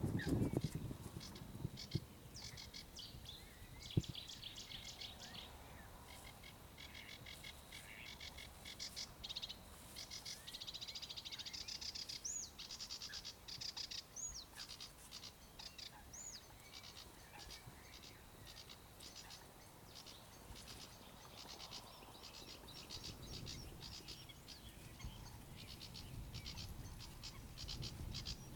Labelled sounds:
Savi's Warbler (Locustella luscinioides)
- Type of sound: song